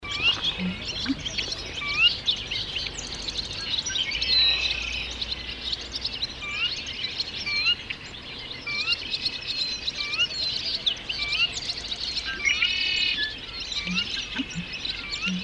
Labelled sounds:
Sora (Porzana carolina)
- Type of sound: call
- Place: Crow Valley Campground, Pawnee Grasslands, CO, United States
- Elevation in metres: 1500
- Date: 2014-06-04 04:44
- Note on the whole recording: a persistent call series given in the breeding season and not at other times of year (in my experience); somewhat overwhelmed by general marsh bedlam (soundscape)